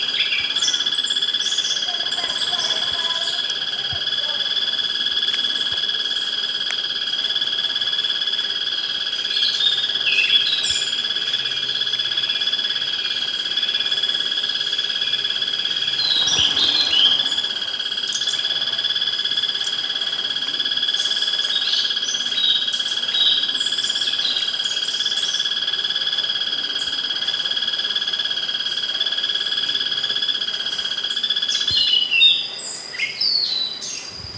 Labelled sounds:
Santa Marta Tapaculo (Scytalopus sanctaemartae)
- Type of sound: song